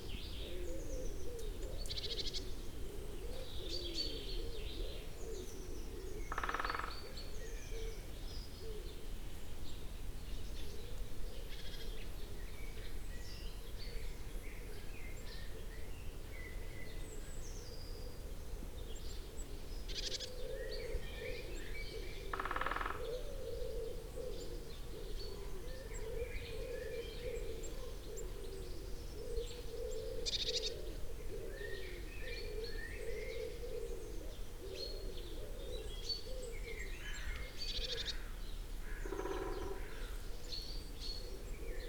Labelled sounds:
Great Spotted Woodpecker (Dendrocopos major)
- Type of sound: drumming